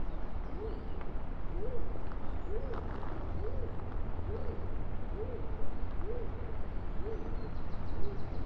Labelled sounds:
Stock Dove (Columba oenas)
- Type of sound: song
- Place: Acres Down, New Forest, Hampshire, England, United Kingdom
- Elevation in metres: 60
- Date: 2020-06-14 09:30
- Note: Low pass filter and amplify used to edit the recording. Recorded on a Tascam DR-05X